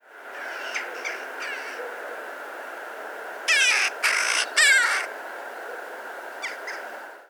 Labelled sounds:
Western Jackdaw (Coloeus monedula)
- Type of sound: flight call
- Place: Tychy Hetmańska (near Tychy), Tychy, śląskie, Poland
- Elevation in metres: 260
- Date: 2019-10-12 07:35
- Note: Recorded in the city, high pass filter 350 Hz 48 dB, ZOOM H1n